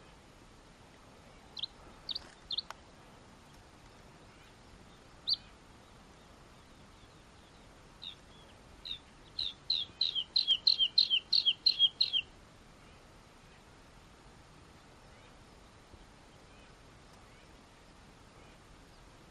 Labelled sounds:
Bluethroat (Luscinia svecica)
- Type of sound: song